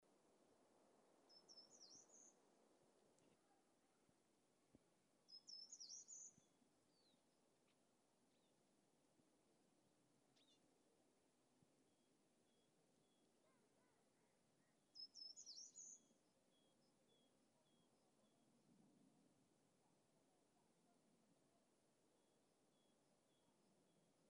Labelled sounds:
Short-toed Treecreeper (Certhia brachydactyla)
- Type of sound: song
- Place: Kampina, Boxtel, Netherlands
- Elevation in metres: 7
- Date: 2011-03-05 11:45